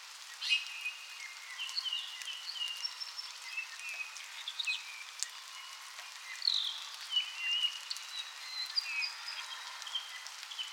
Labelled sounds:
Iiwi (Drepanis coccinea)
- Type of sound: song